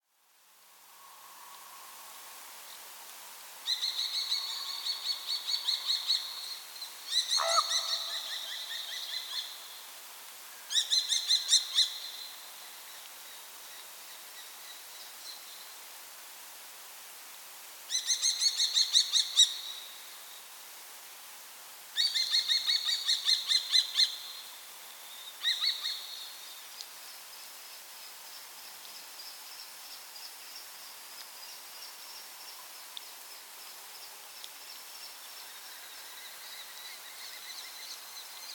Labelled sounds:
Common Kestrel (Falco tinnunculus)
- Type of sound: call
- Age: adult, juvenile
- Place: Hällögern; Västerbotten, Sweden
- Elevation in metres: 0
- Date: 2021-07-18 21:00
- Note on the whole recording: Audiomoth Recording with Clippy microphone